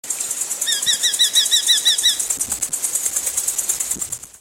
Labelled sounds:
Bat Falcon (Falco rufigularis)
- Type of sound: call
- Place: Reserva Biológica das Perobas, Tuneiras do Oeste, Brazil
- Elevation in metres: 500
- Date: 2019-02-03 14:30